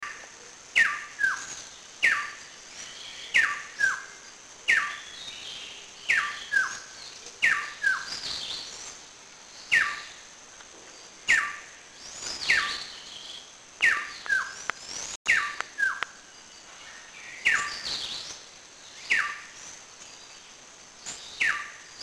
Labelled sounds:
Rosy Thrush-tanager (Rhodinocichla rosea)
- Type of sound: call
- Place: Old Gamboa Road, Panama Province, Panama
- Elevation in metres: 30
- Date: 2012-04-28